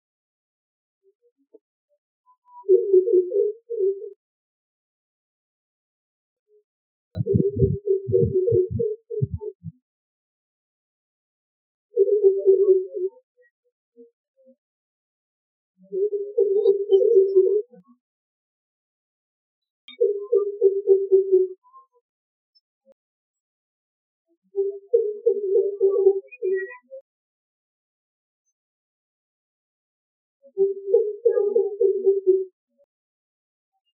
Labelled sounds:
Greater Coucal (Centropus sinensis)
- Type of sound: call
- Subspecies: parroti
- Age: adult
- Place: Kurul, Alibag Taluka, Raigad District, Maharashtra, India
- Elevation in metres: 10
- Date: 2020-02-21 16:58